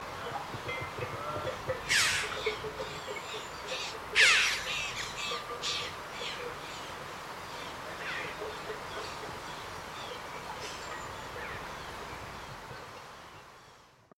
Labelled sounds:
Red-billed Chough (Pyrrhocorax pyrrhocorax)
- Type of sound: call, flight call
- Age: adult, juvenile
- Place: Lescun, Pyrénées-Atlantiques, Nouvelle-Aquitaine, France
- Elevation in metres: 850
- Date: 2020-07-24 16:00
- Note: Flock of more than 60 birds with juveniles foraging in a meadow and flying